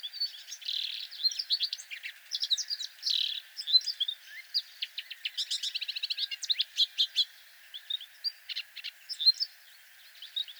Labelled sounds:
Lawrence's Goldfinch (Spinus lawrencei)